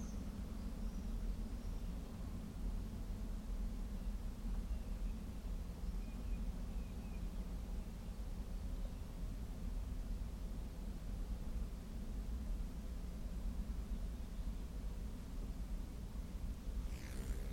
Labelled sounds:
Common Swift (Apus apus)
- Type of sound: song